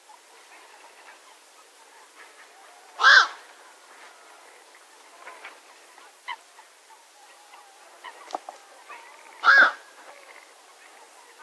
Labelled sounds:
Black-crowned Night Heron (Nycticorax nycticorax)
- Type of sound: flight call
- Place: Vauvert, Gard, Languedoc-Roussillon, France
- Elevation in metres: 0
- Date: 2017-04-07 06:00